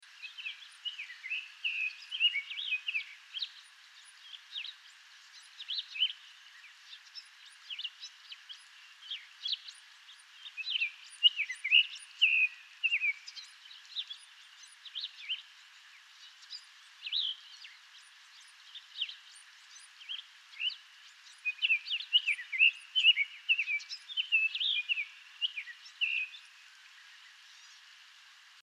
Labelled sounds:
Summer Tanager (Piranga rubra)
- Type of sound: song
- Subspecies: cooperi
- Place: Upper Eagle Creek, Greenlee County, Arizona, United States
- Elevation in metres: 1600
- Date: 2020-05-27 08:53